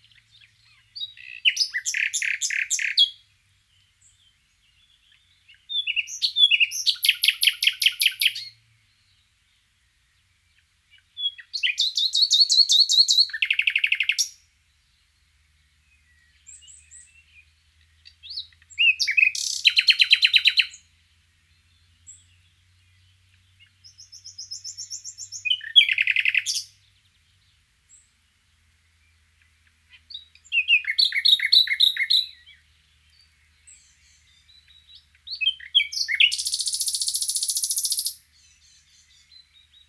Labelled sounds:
Common Nightingale (Luscinia megarhynchos)
- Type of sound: song